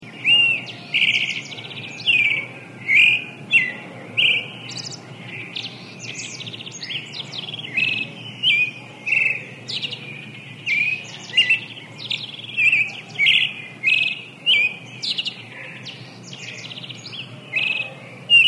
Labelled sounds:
Creamy-bellied Thrush (Turdus amaurochalinus)
- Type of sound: song
- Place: Cochabamba City, Cochabamba, Bolivia
- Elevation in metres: 2600
- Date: 1996-11-03 5:30